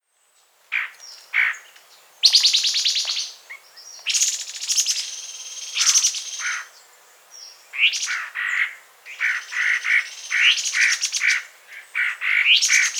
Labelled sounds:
Streak-throated Barwing (Actinodura waldeni)
- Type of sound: call
- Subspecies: poliotis
- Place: Mount Victoria, Myanmar
- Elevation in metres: 2400
- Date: 2019-11-21 08:19